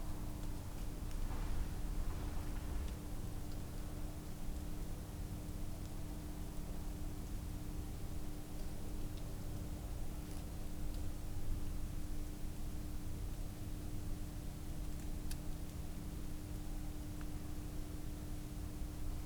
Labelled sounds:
Tawny Owl (Strix aluco)
- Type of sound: call